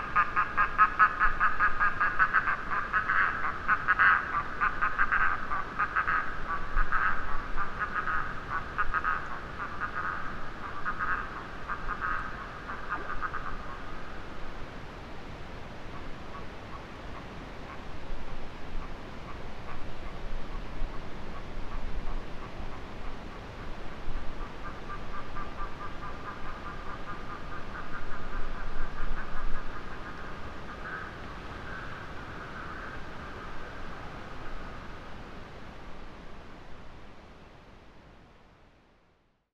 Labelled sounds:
Red-throated Loon (Gavia stellata)
- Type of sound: flight call